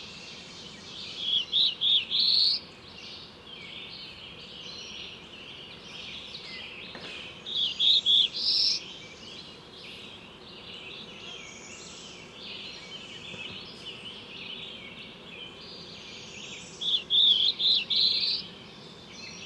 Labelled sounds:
Black-throated Blue Warbler (Setophaga caerulescens)
- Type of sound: song